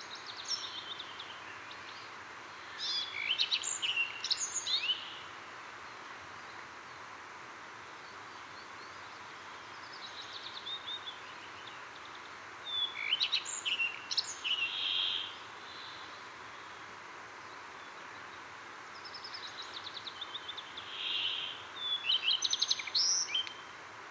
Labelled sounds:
Common Redstart (Phoenicurus phoenicurus)
- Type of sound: song